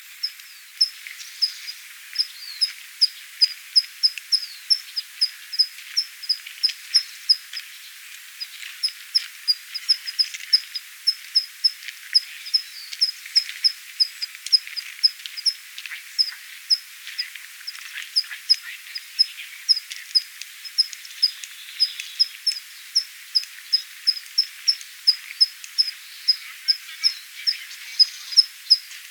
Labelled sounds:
Water Pipit (Anthus spinoletta)
- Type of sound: alarm call
- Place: Kreuzeck, Garmisch-Patenkirchen, Bayern., Germany
- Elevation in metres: 1700
- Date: 2010-06-06